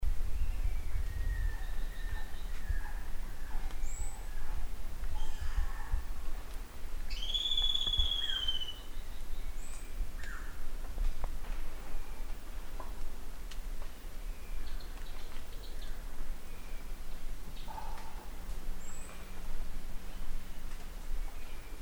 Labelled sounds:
Trilling Gnatwren (Ramphocaenus melanurus)
- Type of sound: song
- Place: Chan Chich lodge, Belize
- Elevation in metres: 140
- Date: 2019-03-07 10:10